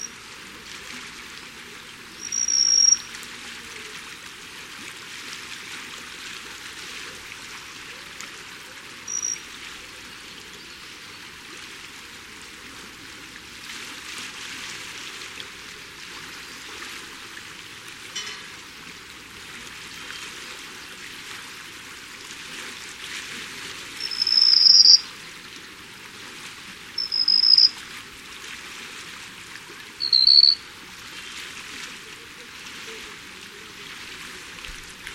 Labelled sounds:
Plumbeous Water Redstart (Phoenicurus fuliginosus)
- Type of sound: song
- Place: Jiuzhaigou, China
- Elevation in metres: 2300
- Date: 2015-05-30 13:30